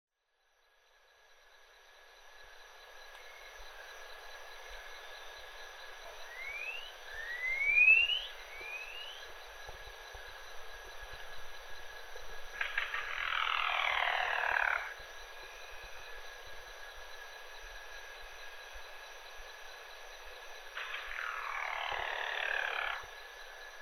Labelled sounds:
Highland Guan (Penelopina nigra)
- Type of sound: call, flight call
- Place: Metapán, Santa Ana, El Salvador
- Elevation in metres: 1400
- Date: 2016-04-14 18:30